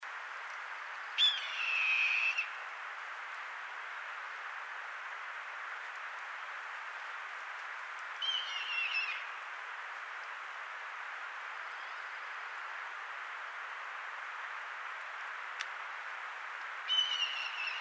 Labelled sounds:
Red-tailed Hawk (Buteo jamaicensis)
- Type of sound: call
- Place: Bend in Riley Creek, Denali National Park, AK, United States
- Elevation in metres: 581
- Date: 2014-06-13 15:20